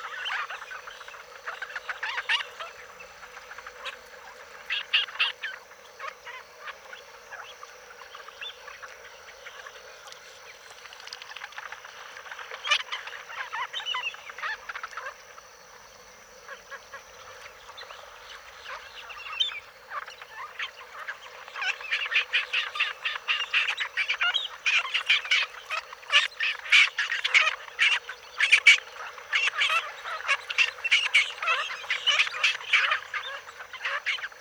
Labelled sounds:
Green-winged Teal (Anas carolinensis)
- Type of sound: call